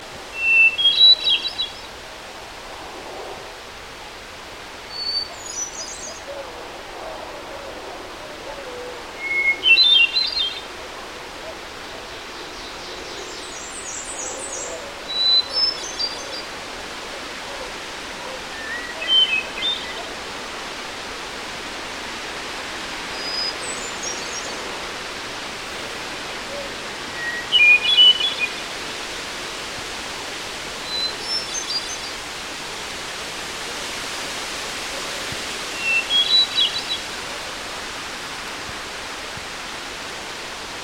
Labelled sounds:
Hermit Thrush (Catharus guttatus)
- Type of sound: song
- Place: French Mountain, Rome, Kennebec County, Maine, United States
- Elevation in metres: 220
- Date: 2015-06-13 11:26
- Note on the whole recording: Recorded in somewhat windy conditions. Human voice are briefly audible in the background. Equipment: Olympus LS-10S and a Sennheiser ME67. Edits to the file: trimmed and normalized to -3 dB